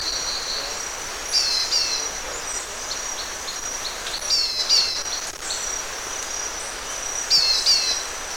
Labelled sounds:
Orange-bellied Euphonia (Euphonia xanthogaster)
- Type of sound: call
- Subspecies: brevirostris
- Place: Lower escalera, Bolivar, Venezuela
- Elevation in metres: 200
- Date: 1994-07-03 07:15
- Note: ID certainty 100%. (Archiv. tape 11 side A track 31 seq. A)